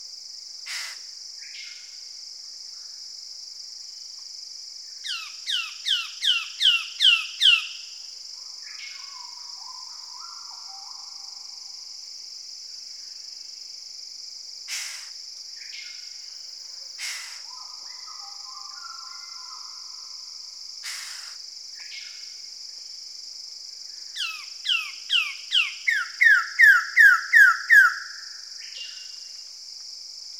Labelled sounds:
Wilson's Bird-of-paradise (Diphyllodes respublica)
- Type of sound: call
- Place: South Waigeo, Raja Ampat Regency, West Papua, Indonesia
- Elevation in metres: 40
- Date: 2019-08-05 06:30